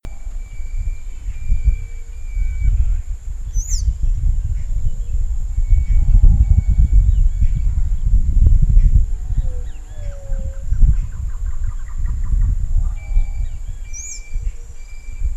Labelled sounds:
Sayaca Tanager (Thraupis sayaca)
- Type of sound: call
- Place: Estancia La Asunta, Beni Department, Bolivia
- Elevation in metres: 170
- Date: 2013-05-16 08:00
- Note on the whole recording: Calling from perch, videotaped event